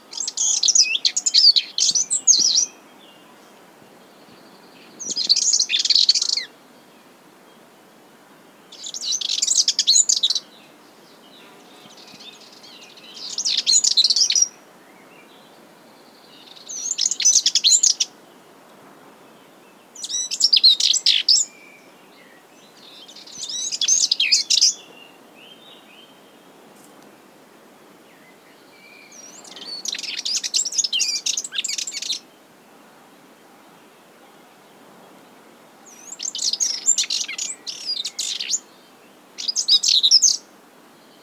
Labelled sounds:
Moltoni's Warbler (Curruca subalpina)
- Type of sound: song